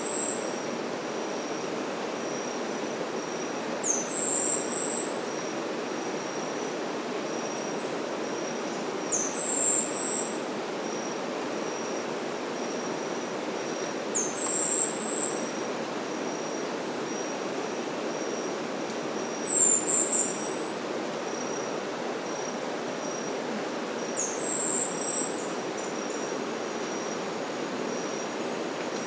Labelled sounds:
Orange-billed Sparrow (Arremon aurantiirostris)
- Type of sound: song